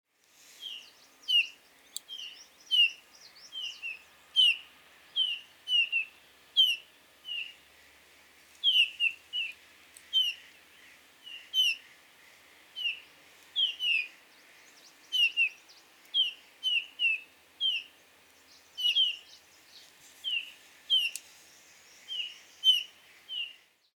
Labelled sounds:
Red-headed Bullfinch (Pyrrhula erythrocephala)
- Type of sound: call
- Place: Lower Yadong, Rikaze Shi, Xizang Zizhiqu, China
- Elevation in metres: 3200
- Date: 2020-10-13 09:30